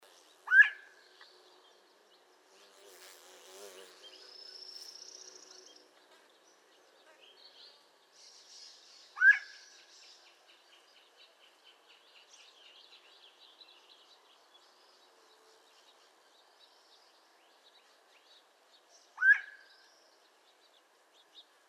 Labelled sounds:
Elegant Quail (Callipepla douglasii)
- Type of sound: song
- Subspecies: douglasii
- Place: Minas Nuevas, Álamos, Sonora, Mexico
- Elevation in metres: 400
- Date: 2018-07-25 17:56
- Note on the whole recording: Microondas La Luna road